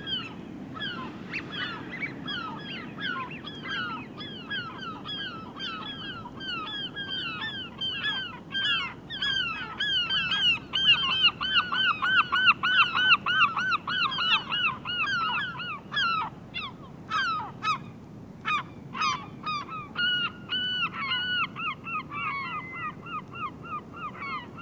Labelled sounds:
European Herring Gull (Larus argentatus)
- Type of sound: flight call